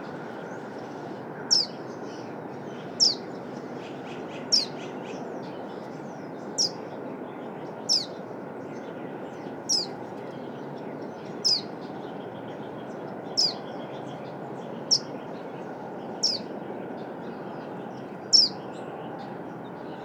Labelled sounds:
Verdin (Auriparus flaviceps)
- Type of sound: call